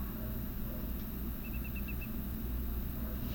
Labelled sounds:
Eurasian Whimbrel (Numenius phaeopus)
- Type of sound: nocturnal flight call
- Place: Elorrio, Bizkaia., Spain
- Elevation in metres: 240
- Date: 2023-07-16 23:18